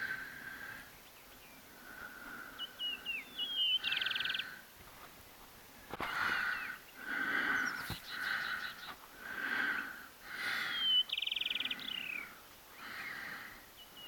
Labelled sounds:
African Rock Pipit (Anthus crenatus)
- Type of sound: song